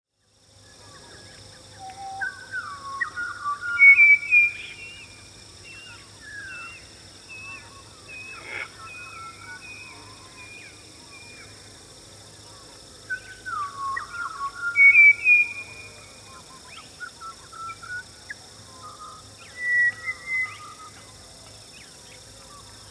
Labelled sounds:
Pied Butcherbird (Cracticus nigrogularis)
- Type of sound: song
- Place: Georgetown, Etheridge Shire, Queensland, Australia
- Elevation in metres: 260
- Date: 2022-02-01 09:00